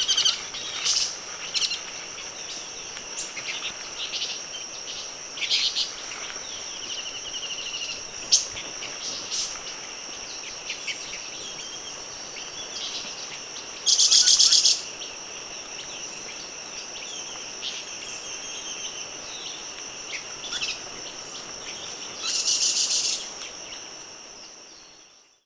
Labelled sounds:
Yunnan Fulvetta (Alcippe fratercula)
- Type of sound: call